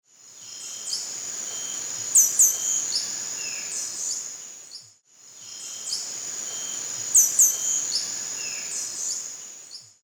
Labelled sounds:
Band-tailed Barbthroat (Threnetes ruckeri)
- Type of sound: flight call
- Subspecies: ruckeri
- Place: Esmeraldas: Playa de Oro, village and vicinity, Río Santiago, Ecuador
- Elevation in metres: 60
- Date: 1997-11-20